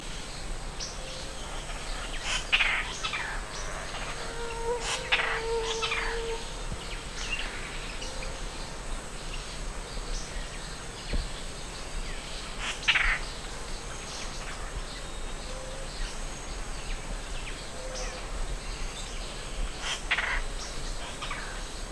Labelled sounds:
Squirrel Cuckoo (Piaya cayana)
- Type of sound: call
- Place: Guataparo area, Carabobo, Venezuela
- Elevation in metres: 500
- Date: 1995-05-27 09:00
- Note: ID certainty 100%. (Archiv. tape 18 side A track 23 seq. B)